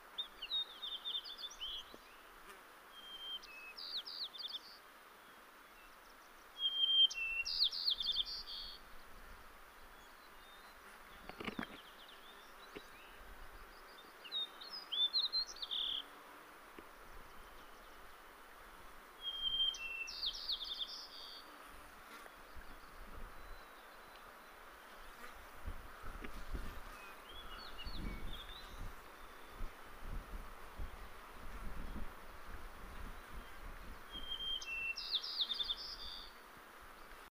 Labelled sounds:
White-crowned Sparrow (Zonotrichia leucophrys)
- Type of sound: song